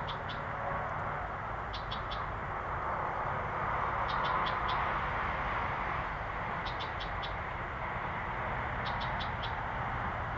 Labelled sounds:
Red-backed Shrike (Lanius collurio)
- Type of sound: alarm call